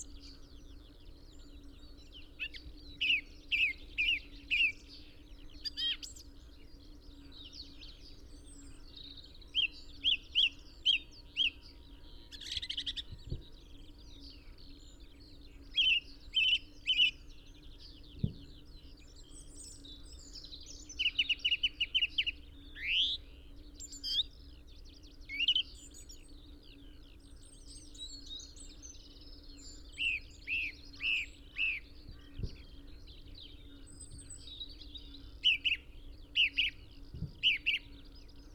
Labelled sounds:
Song Thrush (Turdus philomelos)
- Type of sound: song